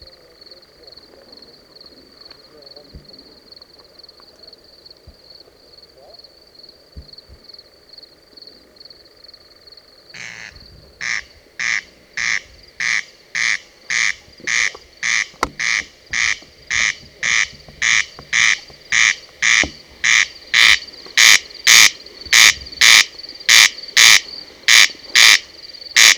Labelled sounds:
Corn Crake (Crex crex)
- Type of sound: song
- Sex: male
- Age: adult
- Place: Arrondissement de Castellane (near Thorame-Haute), Alpes-de-Haute-Provence, Provence-Alpes-Côte d'Azur, France
- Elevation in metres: 1400
- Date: 2021-07-07 22:06